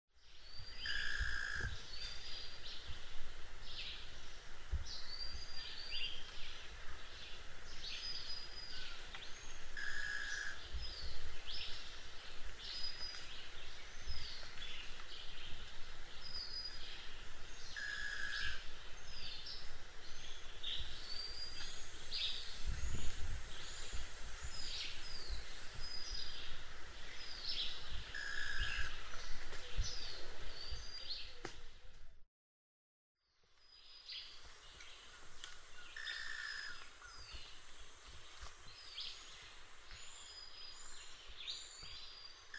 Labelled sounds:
Northern Bentbill (Oncostoma cinereigulare)
- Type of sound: call
- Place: Bosque de Cinquera, El Salvador
- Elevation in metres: 440
- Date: 2017-05-13 09:00